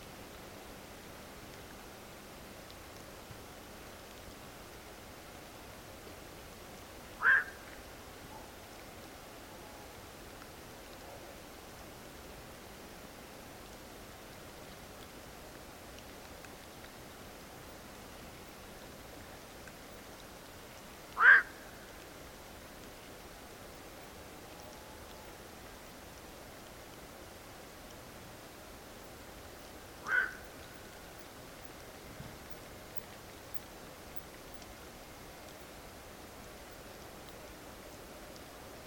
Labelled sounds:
Black-crowned Night Heron (Nycticorax nycticorax)
- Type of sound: nocturnal flight call
- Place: Albussac, Corrèze, Nouvelle-Aquitaine, France
- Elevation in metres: 440
- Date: 2020-09-07 00:49